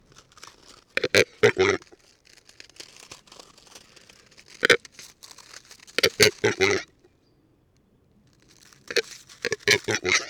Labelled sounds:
Western Capercaillie (Tetrao urogallus)
- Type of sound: song
- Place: Grande-Rivière Château, Jura, Bourgogne-Franche-Comté, France
- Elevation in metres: 1100
- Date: 2021-04-14 06:30